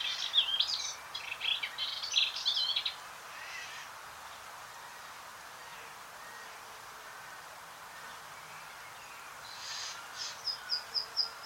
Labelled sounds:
Melodious Warbler (Hippolais polyglotta)
- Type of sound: song